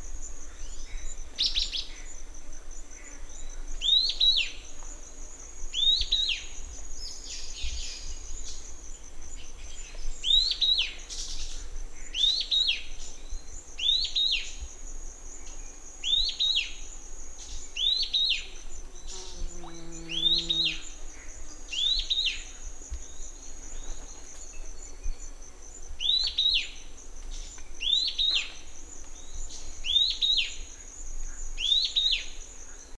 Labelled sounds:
Dot-backed Antbird (Hylophylax punctulatus)
- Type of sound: song